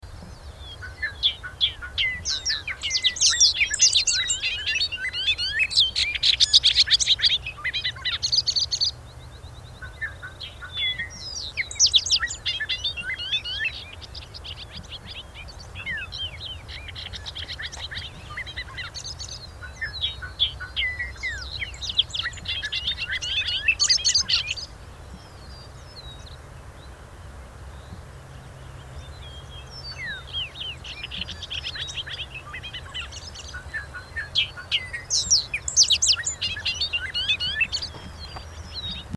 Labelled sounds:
Bobolink (Dolichonyx oryzivorus)
- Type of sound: song
- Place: Beech Run Road, Preston Co., West Virginia, United States
- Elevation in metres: 630
- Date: 2010-05-02 10:40
- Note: first strophe from a flying bird, the remaining from a perched one